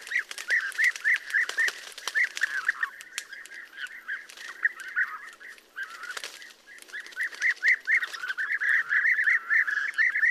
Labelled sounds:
European Bee-eater (Merops apiaster)
- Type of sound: nocturnal flight call